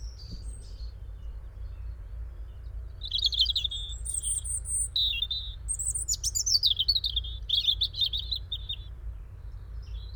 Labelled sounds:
European Robin (Erithacus rubecula)
- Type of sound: song